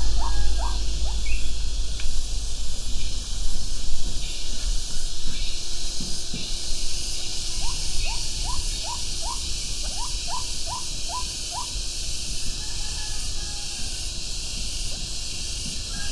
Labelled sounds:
White-breasted Waterhen (Amaurornis phoenicurus)
- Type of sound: song